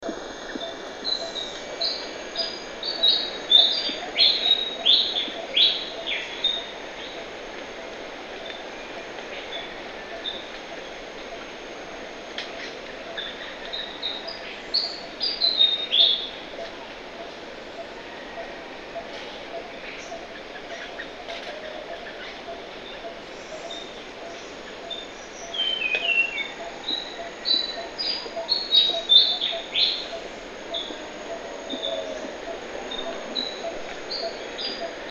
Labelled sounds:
Philippine Pied Fantail (Rhipidura nigritorquis)
- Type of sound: song
- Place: Tabunan Forest, Cebu, Central Visayas, Philippines
- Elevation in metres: 500
- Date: 2001-02-04 17:32